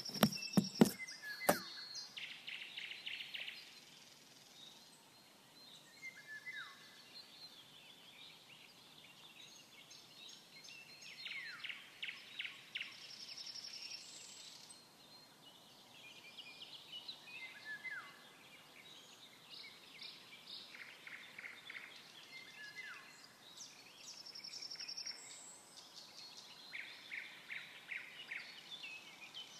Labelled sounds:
Eurasian Golden Oriole (Oriolus oriolus)
- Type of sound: song